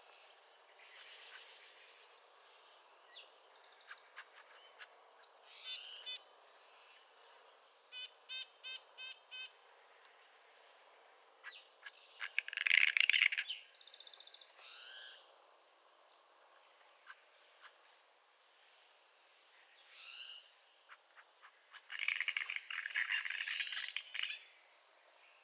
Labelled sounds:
Steller's Jay (Cyanocitta stelleri)
- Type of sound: call